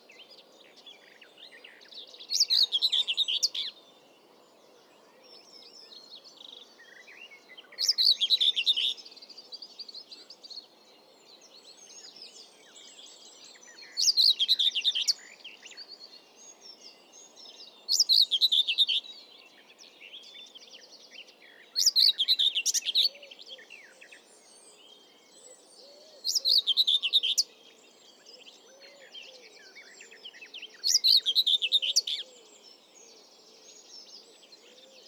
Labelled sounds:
Common Whitethroat (Curruca communis)
- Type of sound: song